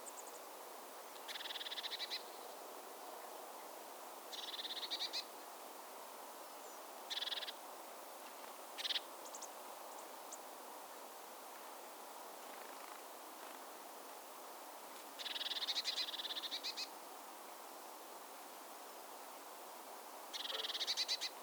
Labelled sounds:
Great Tit (Parus major)